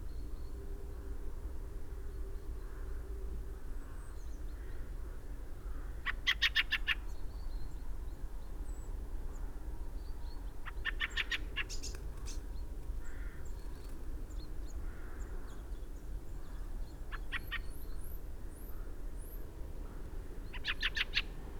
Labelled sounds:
Fieldfare (Turdus pilaris)